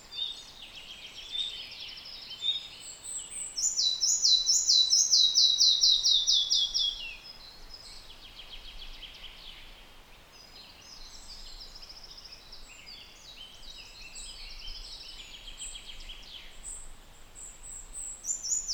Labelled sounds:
Red-breasted Flycatcher (Ficedula parva)
- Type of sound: song